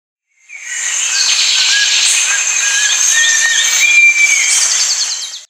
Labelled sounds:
Rufous Mourner (Rhytipterna holerythra)
- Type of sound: call
- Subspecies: rosenbergi
- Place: Anchicayá Nature Camp, Colombia
- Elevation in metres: 850
- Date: 2019-04-01 06:30